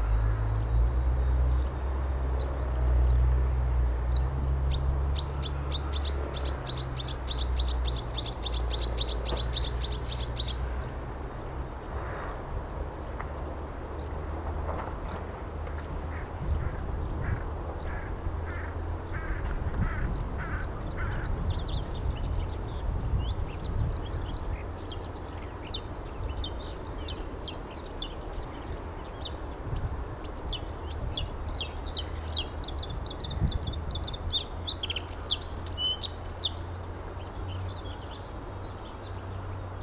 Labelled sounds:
Bluethroat (Luscinia svecica)
- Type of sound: song